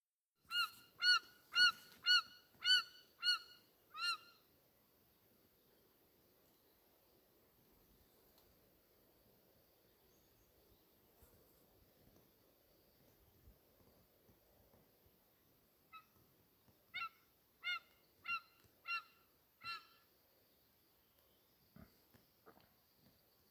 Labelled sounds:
Short-toed Snake Eagle (Circaetus gallicus)
- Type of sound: alarm call
- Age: adult
- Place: Arrondissement d'Aix-en-Provence (near La Barben), Bouches-du-Rhône, Provence-Alpes-Côte d'Azur, France
- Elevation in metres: 100
- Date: 2021-06-19 09:00
- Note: Reaction to a stuffed eagle owl